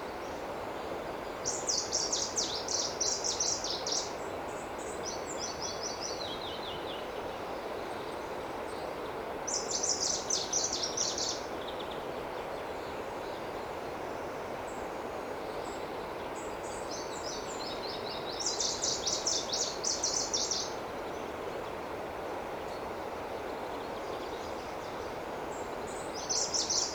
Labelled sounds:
Green Warbler (Phylloscopus nitidus)